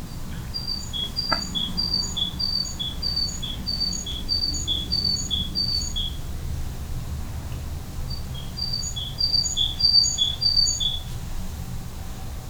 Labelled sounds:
Great Tit (Parus major)
- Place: Cuenca Alta del Manzanares (near Soto del Real), Madrid, Comunidad de Madrid, Spain
- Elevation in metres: 900
- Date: 2023-09-10 11:00